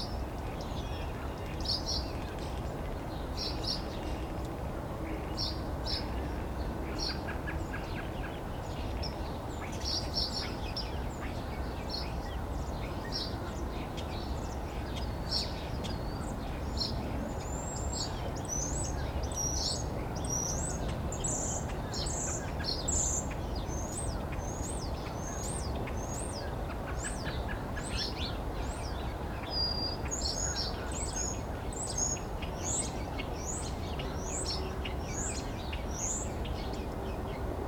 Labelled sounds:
Common Starling (Sturnus vulgaris)